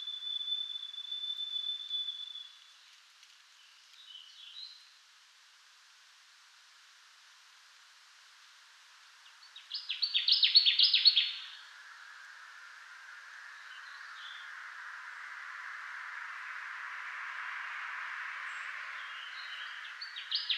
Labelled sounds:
Connecticut Warbler (Oporornis agilis)
- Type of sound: song